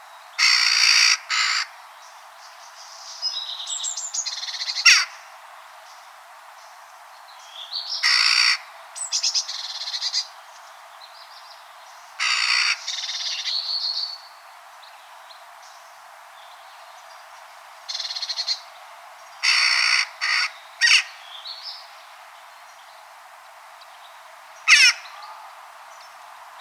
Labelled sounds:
Western Jackdaw (Coloeus monedula)
- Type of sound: call
- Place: Vitrolles, Bouches-du-Rhône, Provence-Alpes-Côte d'Azur, France
- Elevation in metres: 160
- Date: 2019-11-30 08:30